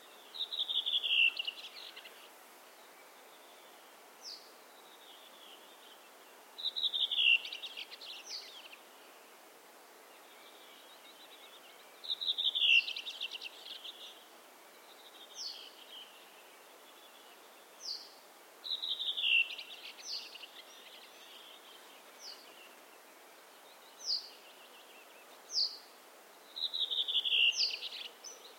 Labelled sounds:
Redwing (Turdus iliacus)
- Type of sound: song